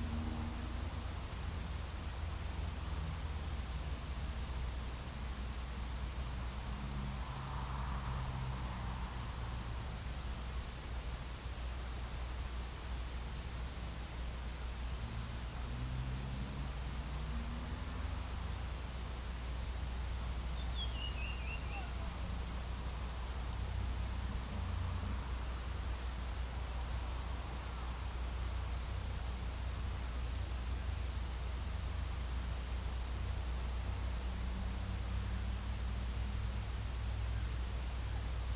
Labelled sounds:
Redwing (Turdus iliacus)